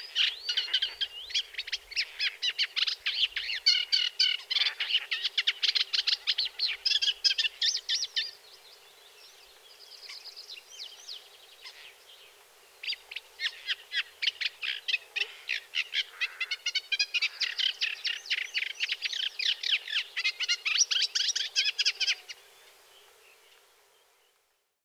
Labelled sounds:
Eurasian Reed Warbler (Acrocephalus scirpaceus)
- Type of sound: song